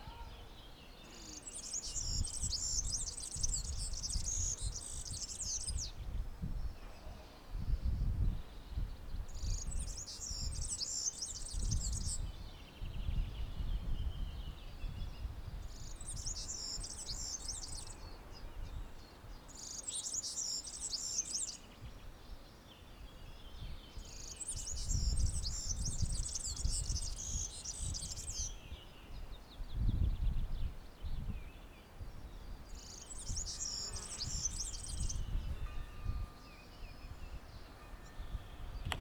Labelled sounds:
European Serin (Serinus serinus)
- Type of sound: song